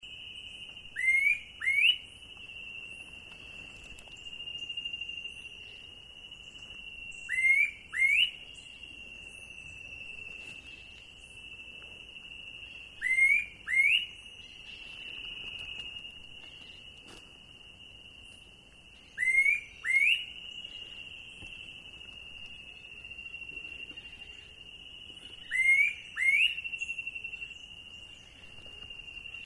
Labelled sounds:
Santa Marta Antpitta (Grallaria bangsi)
- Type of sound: song
- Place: San Lorenzo National Parks station, Santa Marta Mountains, Colombia
- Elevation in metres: 2150
- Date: 2013-06-25 09:00